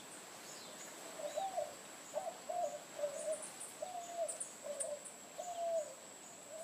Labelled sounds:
White-winged Dove (Zenaida asiatica)
- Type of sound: song
- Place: Cayman Islands, Grand Cayman, Queen Elizabeth II Botanical Gardens, United Kingdom
- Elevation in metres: 10
- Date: 2017-04-25 11:00